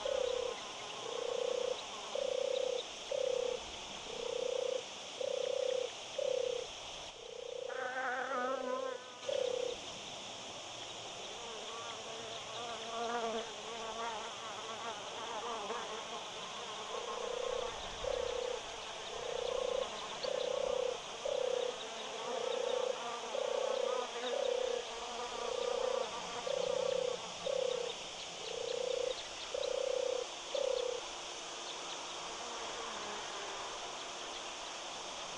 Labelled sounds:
European Turtle Dove (Streptopelia turtur)
- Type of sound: song